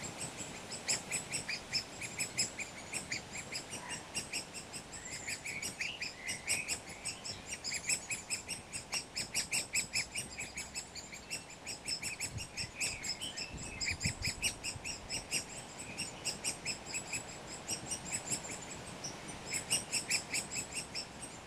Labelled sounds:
Great Spotted Woodpecker (Dendrocopos major)